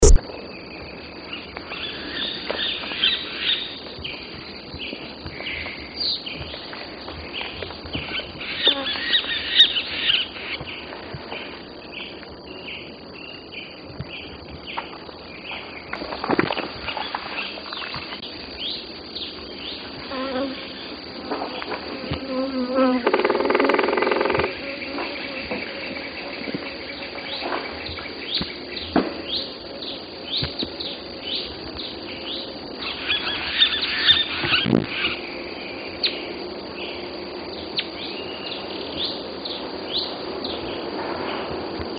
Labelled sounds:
Yellow-fronted Woodpecker (Melanerpes flavifrons)
- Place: Puerto Canoas, Iguazú, Misiones, Argentina
- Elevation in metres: 220
- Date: 2005-01-24 15:00
- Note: Hi and lo filter has been used